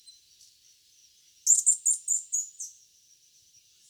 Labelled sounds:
Cinnamon Hummingbird (Amazilia rutila)
- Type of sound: flight call
- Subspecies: rutila
- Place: Ventanilla, Mazunte, Santa María Tonameca, Oaxaca, Mexico
- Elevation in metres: 60
- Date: 2023-05-19 07:24